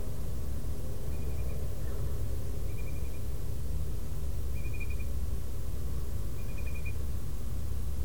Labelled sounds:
Eurasian Whimbrel (Numenius phaeopus)
- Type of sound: flight call, nocturnal flight call
- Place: Great Britain (near Hunmanby), North Yorkshire, England, United Kingdom
- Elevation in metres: 60
- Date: 2020-07-30 00:15